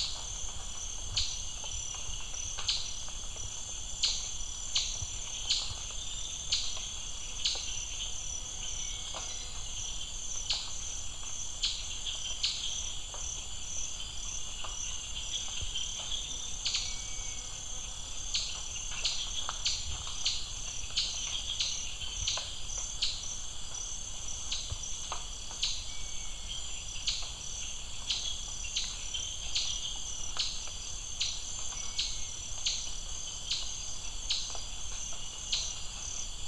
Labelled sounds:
Fiery Topaz (Topaza pyra)
- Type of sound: song